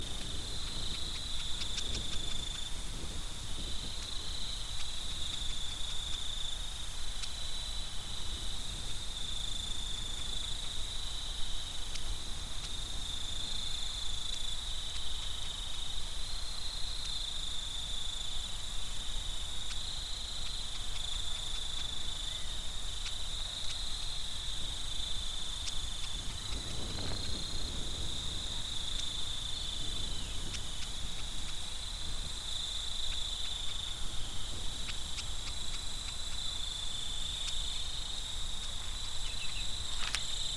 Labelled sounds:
Lesser Grass Finch (Emberizoides ypiranganus)
- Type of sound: call
- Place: Fazenda Sao Pedro, Curitiba, Paraná, Brazil
- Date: 2004-08-10 16:30
- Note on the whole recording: ID certainty 100%. (Archiv. tape 334 side B track 15 seq. A)